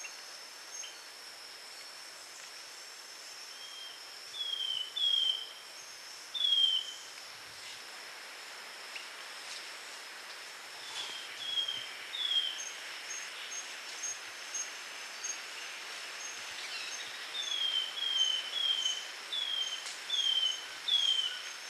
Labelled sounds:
Alagoas Antwren (Myrmotherula snowi)